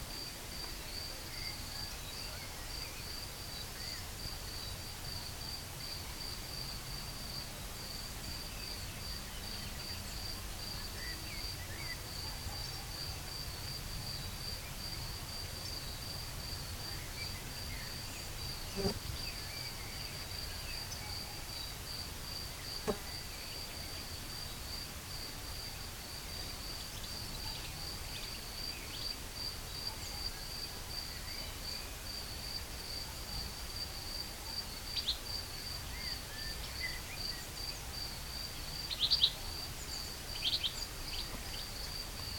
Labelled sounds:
Common Cuckoo (Cuculus canorus)
- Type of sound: song